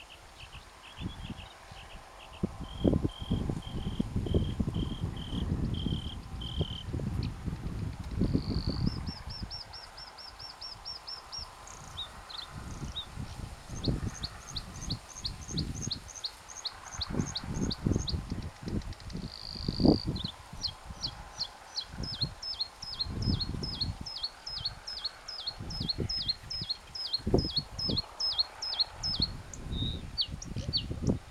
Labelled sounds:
Bluethroat (Luscinia svecica)